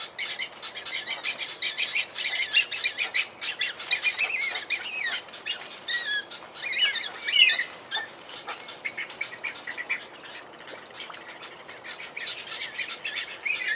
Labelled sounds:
Western Cattle Egret (Bubulcus ibis)
- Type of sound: begging call